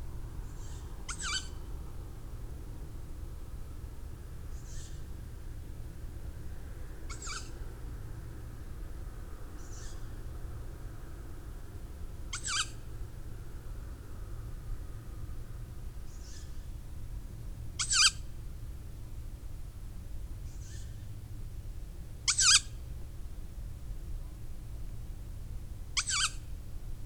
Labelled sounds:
Tawny Owl (Strix aluco)
- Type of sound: call